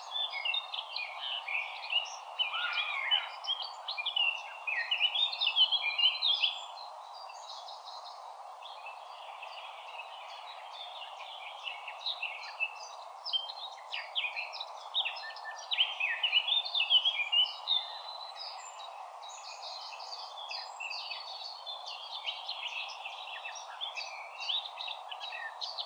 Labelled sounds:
Eurasian Blackcap (Sylvia atricapilla)
- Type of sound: song